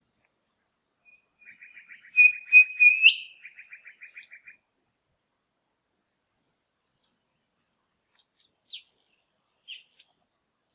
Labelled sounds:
Bokmakierie (Telophorus zeylonus)
- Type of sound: duet, song
- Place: Breede River DC, Cape Winelands, Western Cape, South Africa
- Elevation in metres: 440
- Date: 2016-10-23 11:01
- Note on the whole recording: Duet - closer bird starts with 'bokmakierie' and changes to 'wuk-wuk'